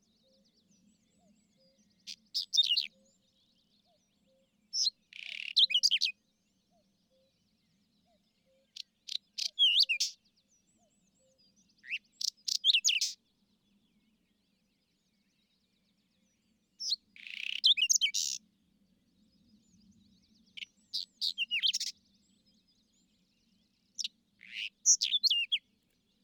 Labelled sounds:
Whinchat (Saxicola rubetra)